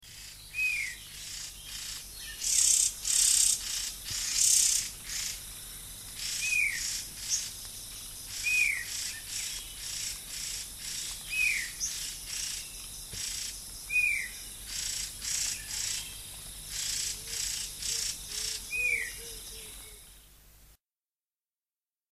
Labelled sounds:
White-chested Alethe (Chamaetylas fuelleborni)
- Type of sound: call
- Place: Ndundulu, Udzungwa Mts, Iringa Region, Tanzania
- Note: Towards the end an unidentified Pigeon